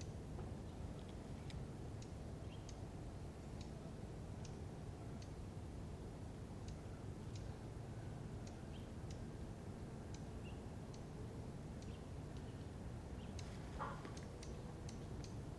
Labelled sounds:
Dark-eyed Junco (Junco hyemalis)
- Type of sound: alarm call